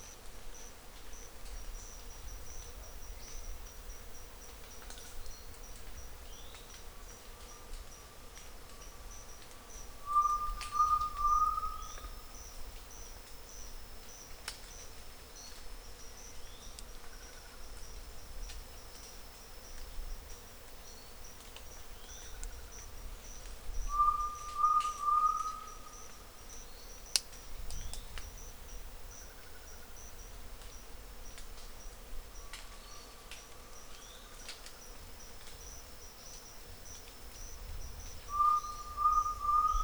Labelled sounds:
Undulated Tinamou (Crypturellus undulatus)
- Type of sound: song